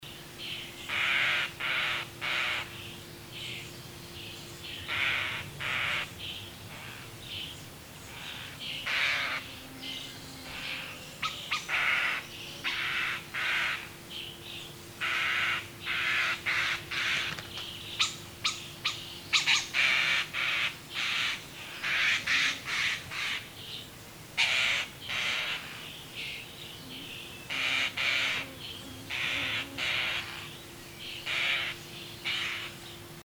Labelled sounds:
Common Starling (Sturnus vulgaris)
- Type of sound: call
- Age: adult
- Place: Hallands Väderö, Sweden
- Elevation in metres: 5
- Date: 2010-05-27 09:30